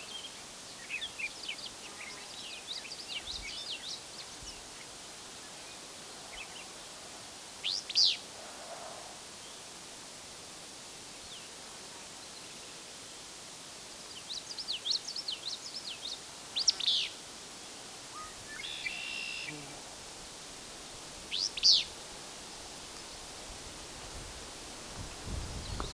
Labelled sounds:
Willow Flycatcher (Empidonax traillii)